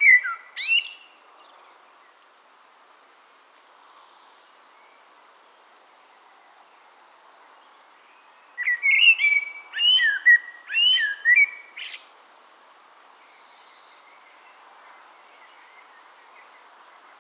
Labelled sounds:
Common Blackbird (Turdus merula)
- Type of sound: song